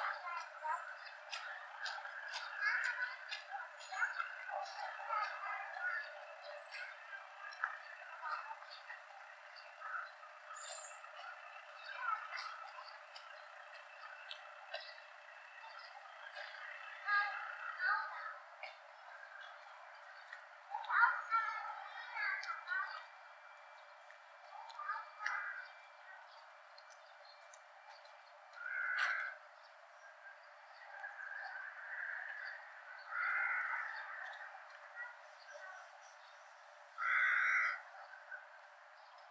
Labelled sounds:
Common Blackbird (Turdus merula)